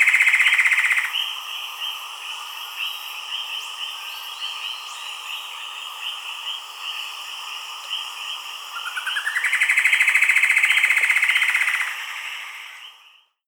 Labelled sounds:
Plumbeous Antbird (Myrmelastes hyperythrus)
- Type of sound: song